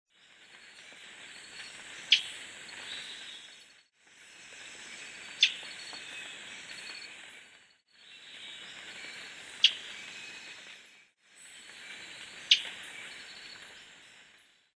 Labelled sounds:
Southern Nightingale-Wren (Microcerculus marginatus)
- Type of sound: call
- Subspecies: occidentalis
- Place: Esmeraldas: Playa de Oro, foothill zone ca. 7 km E of village, Río Santiago, Ecuador
- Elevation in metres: 150
- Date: 1997-05-01